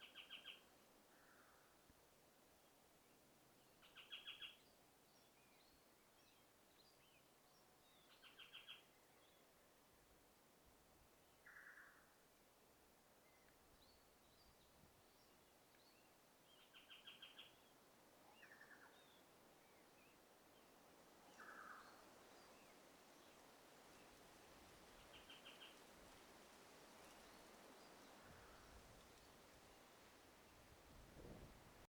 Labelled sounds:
Ochre-flanked Tapaculo (Eugralla paradoxa)
- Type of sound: song